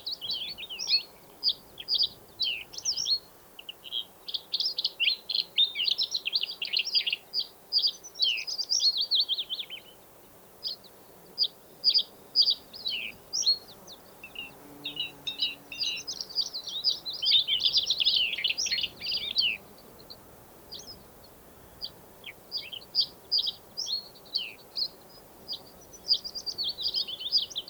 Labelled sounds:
Common Reed Bunting (Emberiza schoeniclus)
- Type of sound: song